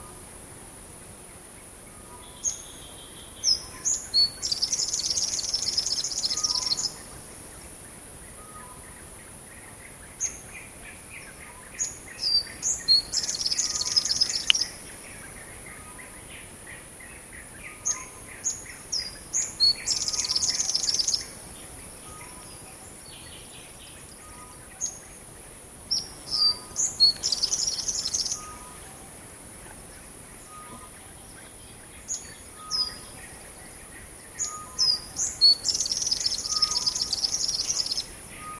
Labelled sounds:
Eastern Double-collared Sunbird (Cinnyris mediocris)
- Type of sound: song